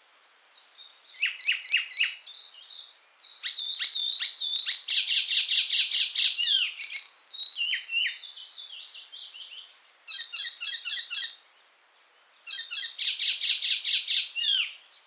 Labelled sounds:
Icterine Warbler (Hippolais icterina)